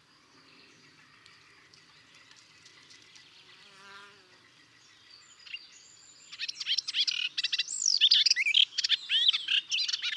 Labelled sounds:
Melodious Warbler (Hippolais polyglotta)
- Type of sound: song